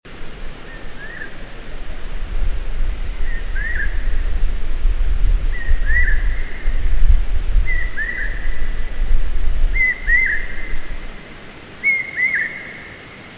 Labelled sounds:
Large Hawk-Cuckoo (Hierococcyx sparverioides)
- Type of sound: song
- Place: Eaglenest Wildlife Sanctuary, Arunachal Pradesh, India
- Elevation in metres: 1600
- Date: 2012-04-25 04:00
- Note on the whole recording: Natural calls, pre-dawn. Bird not seen